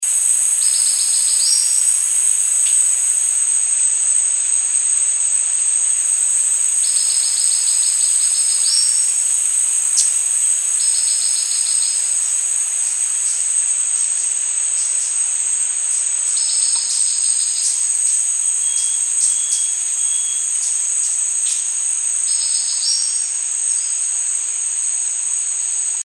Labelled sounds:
Northern Tufted Flycatcher (Mitrephanes phaeocercus)
- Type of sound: song
- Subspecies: berlepschi
- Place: Reserva Ecologica Cotacachi-Cayapas, Esmeraldas, Ecuador
- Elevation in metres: 300
- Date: 2007-04-01 15:32